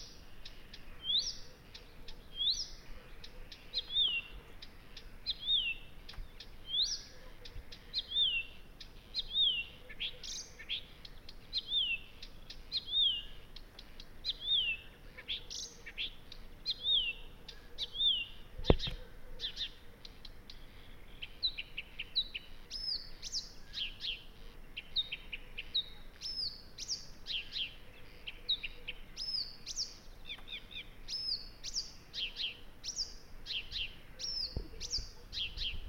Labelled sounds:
Blyth's Reed Warbler (Acrocephalus dumetorum)
- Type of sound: song